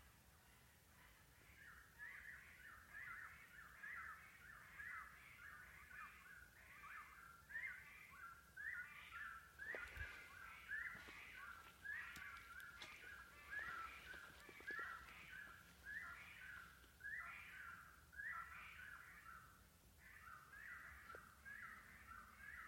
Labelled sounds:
Bearded Wood Partridge (Dendrortyx barbatus)
- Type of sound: call, song
- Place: Acajete, Veracruz, Mexico
- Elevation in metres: 2400
- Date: 2016-08-02 10:00